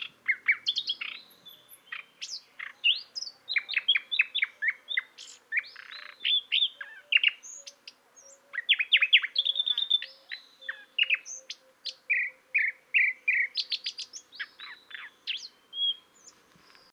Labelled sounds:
Thrush Nightingale (Luscinia luscinia)
- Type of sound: song